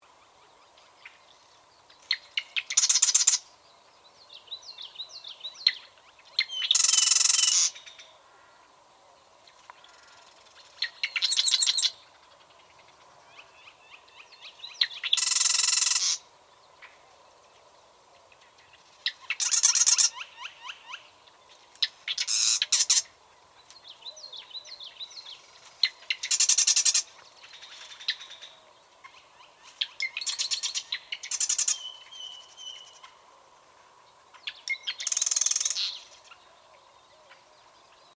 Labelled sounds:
Marsh Wren (Cistothorus palustris)
- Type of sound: song
- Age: adult
- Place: Laguna Division Conservation Area, Yuma County, Arizona, United States
- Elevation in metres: 50
- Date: 2021-05-16 06:00
- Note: About 3m away in cattail marsh